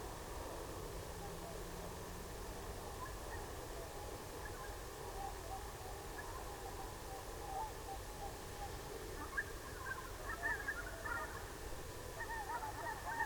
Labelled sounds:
Greater White-fronted Goose (Anser albifrons)
- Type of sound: flight call, nocturnal flight call
- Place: Tjele, Viborg Municipality, Central Denmark Region, Denmark
- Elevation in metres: 10
- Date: 2022-12-07 19:30
- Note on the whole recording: White-fronted goose have roosted nearby for a few days now